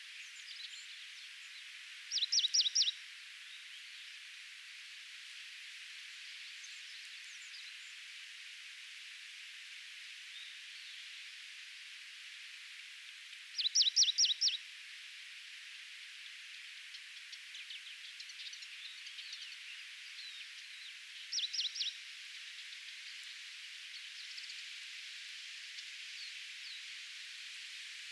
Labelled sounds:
Dusky Warbler (Phylloscopus fuscatus)
- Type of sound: song